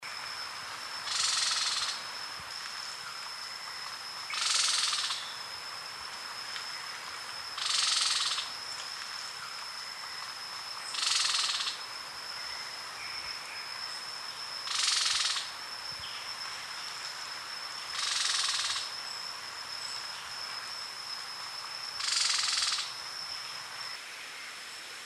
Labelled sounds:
Scalloped Antbird (Myrmoderus ruficauda)
- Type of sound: alarm call, call, song
- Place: Estação Ecológica de Murici, Murici, Alagoas, Brazil
- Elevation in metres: 580
- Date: 2002-10-10 07:00
- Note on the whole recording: DCB 428-8A; natural and after play-back